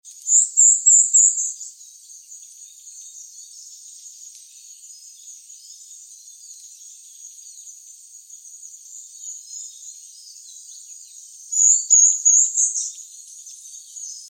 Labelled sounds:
Common Jery (Neomixis tenella)
- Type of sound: call
- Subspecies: decaryi
- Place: Ampijoroa Station, Ankarafonsika NP, Mahajanga Prov., Madagascar
- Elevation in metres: 120
- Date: 2010-11-21 8:28